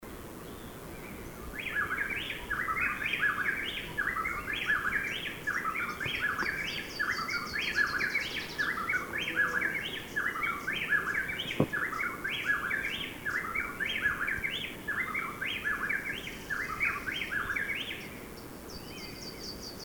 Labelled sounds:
Plain-tailed Wren (Pheugopedius euophrys)
- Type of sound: song
- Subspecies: longipes
- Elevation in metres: 2100
- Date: 1990-09-03